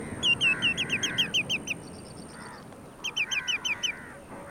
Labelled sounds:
Common Greenshank (Tringa nebularia)
- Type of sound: flight call
- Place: Dahariz birds watching (near Salalah), Dhofar Governorate, Oman
- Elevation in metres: 0
- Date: 2023-10-29 08:00
- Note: 3 birds en flight.+6dB